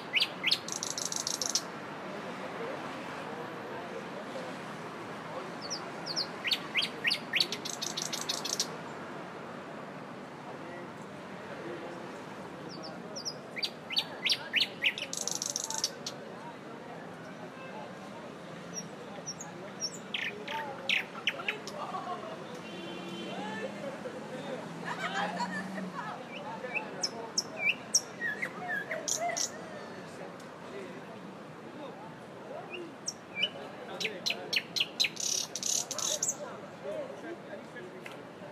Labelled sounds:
Thrush Nightingale (Luscinia luscinia)
- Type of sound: song